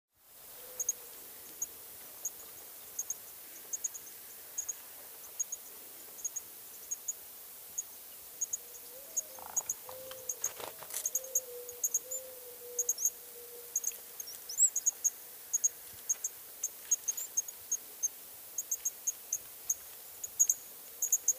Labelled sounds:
Black-throated Sparrow (Amphispiza bilineata)
- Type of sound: call
- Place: Palm Canyon, Borrego Springs, San Diego County, California, United States
- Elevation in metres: 400
- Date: 2015-04-05 06:43
- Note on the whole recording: foraging pair on ground